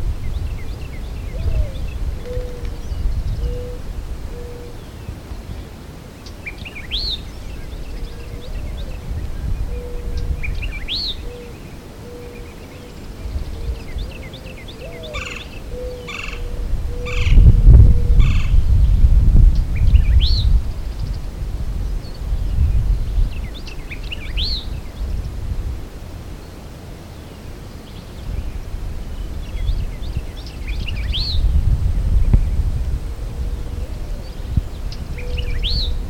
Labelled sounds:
White-eyed Vireo (Vireo griseus)
- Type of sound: song